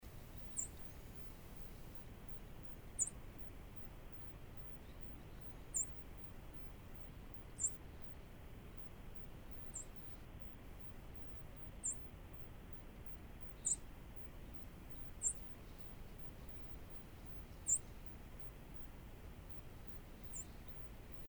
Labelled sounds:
Golden-crowned Sparrow (Zonotrichia atricapilla)
- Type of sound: flight call
- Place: Discovery Park, King Co., WA, United States
- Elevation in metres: 110
- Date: 2009-12-06 8:00
- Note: Sounds from a formative individual. Intervals altered